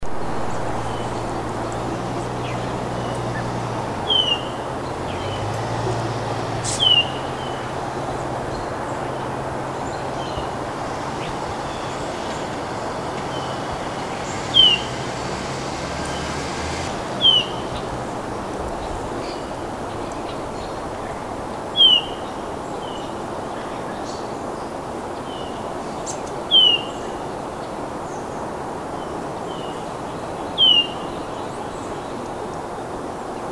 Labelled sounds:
Hermit Thrush (Catharus guttatus)
- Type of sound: call
- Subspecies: faxoni
- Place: Knoxville, Tennessee, United States
- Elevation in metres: 150
- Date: 2010-11-10
- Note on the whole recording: Two birds calling back and forth